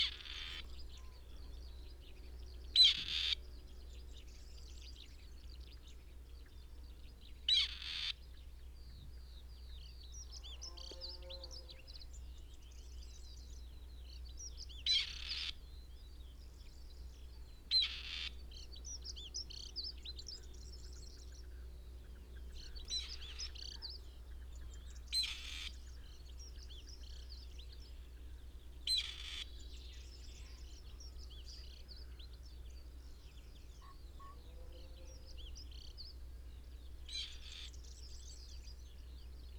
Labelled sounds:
Grey Partridge (Perdix perdix)
- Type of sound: call, flight call
- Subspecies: perdix
- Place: Ryedale District (near Helperthorpe), North Yorkshire, England, United Kingdom
- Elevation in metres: 80
- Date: 2021-03-21 07:24